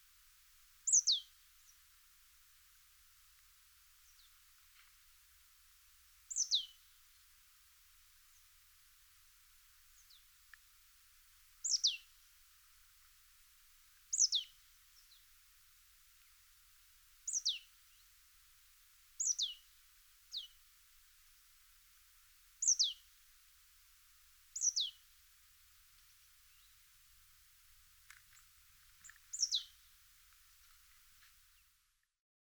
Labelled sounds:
Marsh Tit (Poecile palustris)
- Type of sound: call